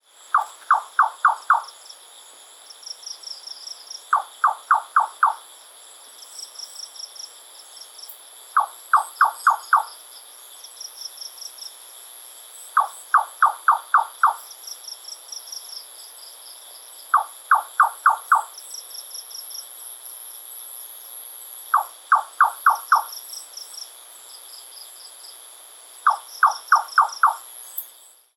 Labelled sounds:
Andaman Nightjar (Caprimulgus andamanicus)
- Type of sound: song
- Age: adult
- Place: Chidiya Tapu, South Andaman, Andaman and Nicobar Islands, India
- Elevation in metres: 60
- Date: 2022-12-14 18:00